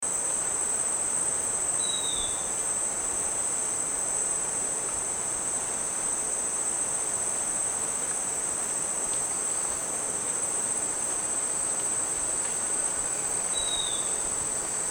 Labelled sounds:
Tawny-faced Gnatwren (Microbates cinereiventris)
- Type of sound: call
- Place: Buenaventura, Valle del Cauca, Colombia
- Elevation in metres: 100
- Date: 2017-09-01 09:00